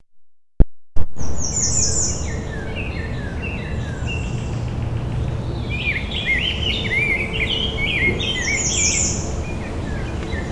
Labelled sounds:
Rose-breasted Grosbeak (Pheucticus ludovicianus)
- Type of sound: song
- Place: Glenn Rd., United States
- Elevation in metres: 309
- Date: 2011-06-23 08:34